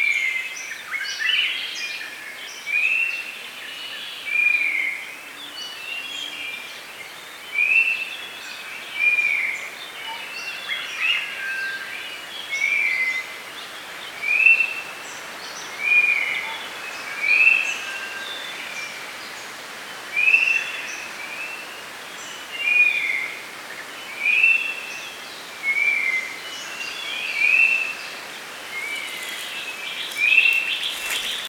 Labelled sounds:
White-chested Alethe (Chamaetylas fuelleborni)
- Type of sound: song